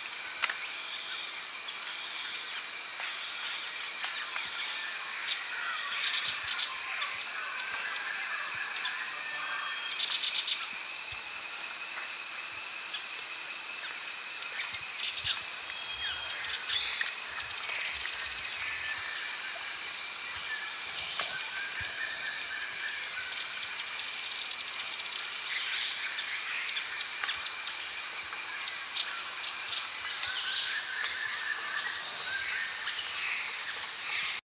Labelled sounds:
Masked Tanager (Stilpnia nigrocincta)
- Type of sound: call
- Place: Parque Estadual Chandless, Santa Rosa do Purus, Acre, Brazil
- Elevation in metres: 260
- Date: 2008-08-03 8:15
- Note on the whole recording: DCB 622-8